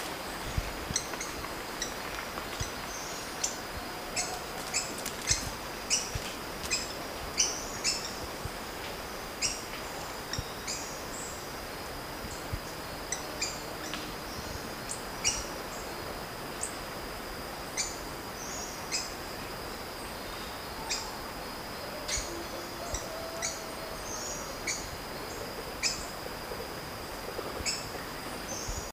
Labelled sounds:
White-lored Warbler (Myiothlypis conspicillata)
- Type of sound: call
- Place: RNA El Dorado, Sierra de Santa Marta, Magdalena, Colombia
- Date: 2009-01-29 15:00